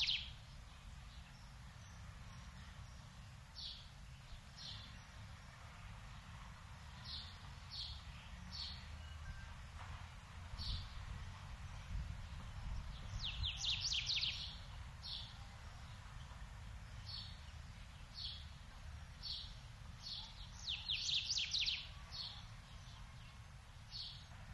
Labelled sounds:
House Bunting (Emberiza sahari)
- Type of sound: song